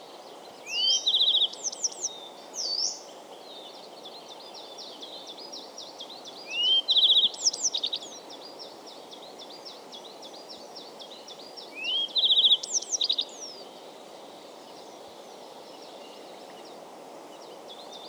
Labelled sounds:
Yellow-browed Bunting (Emberiza chrysophrys)
- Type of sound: song
- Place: Mirnoye, Turukhansky District, Krasnoyarsk Krai, Russian Federation
- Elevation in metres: 20
- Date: 2017-06-10 09:30